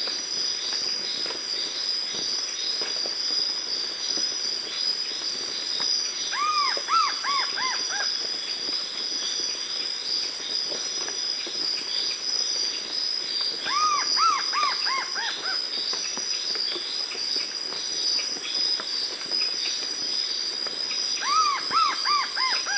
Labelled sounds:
Moluccan Owlet-nightjar (Aegotheles crinifrons)
- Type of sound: song